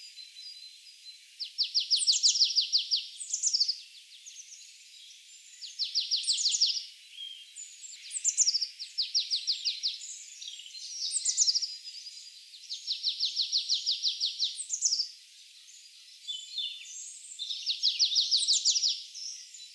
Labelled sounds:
Marsh Tit (Poecile palustris)
- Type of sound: song